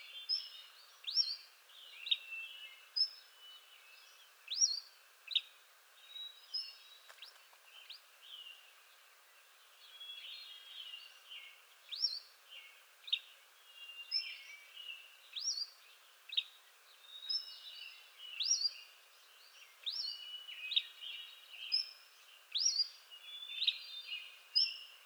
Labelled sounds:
Cordilleran Flycatcher (Empidonax occidentalis)
- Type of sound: dawn song